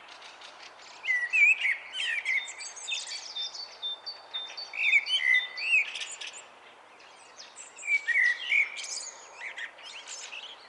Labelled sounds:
Common Blackbird (Turdus merula)
- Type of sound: song